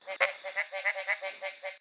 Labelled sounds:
Common Mexican Treefrog (Smilisca baudinii)
- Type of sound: advertisement call
- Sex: male
- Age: adult
- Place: Caño Negro, Los Chiles, Provincia de Alajuela, Costa Rica
- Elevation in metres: 50
- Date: 2014-08-11 19:33
- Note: I believe this is still Smilisca baudinii here rather than Smilisca manisorum